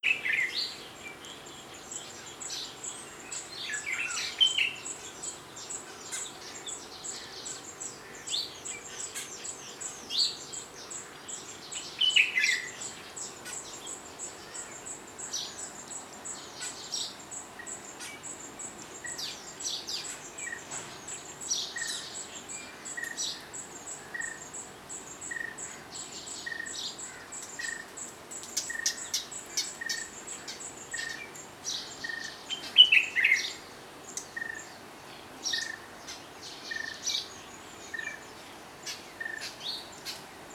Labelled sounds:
Dodson's Bulbul (Pycnonotus dodsoni)
- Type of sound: song
- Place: Maweni House, Kilifi, Kilifi County, Kenya
- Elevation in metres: 10
- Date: 2023-04-04 07:02
- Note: Singing at the top of a small tree in beachfront garden. Recording amplified and high pass filter applied using Audacity